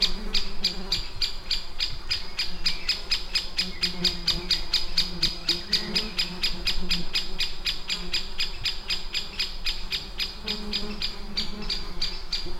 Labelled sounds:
Great Spotted Woodpecker (Dendrocopos major)
- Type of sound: alarm call
- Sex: female, male
- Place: Gmina Rymanów (near Pulawy), krośnieński, Województwo podkarpackie, Poland
- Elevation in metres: 550
- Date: 2018-06-01 13:00
- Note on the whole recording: next to the nest, female in front, male in back